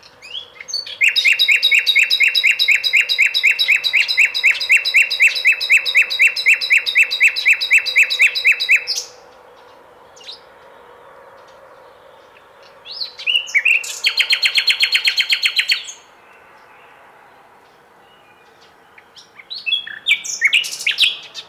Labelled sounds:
Common Nightingale (Luscinia megarhynchos)
- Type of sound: song